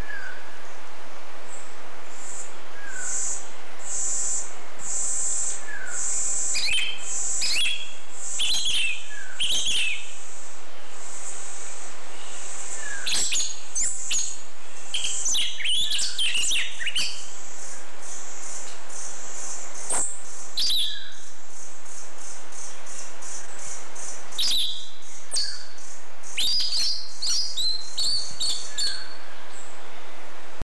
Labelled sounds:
Yellow-legged Thrush (Turdus flavipes)
- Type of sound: song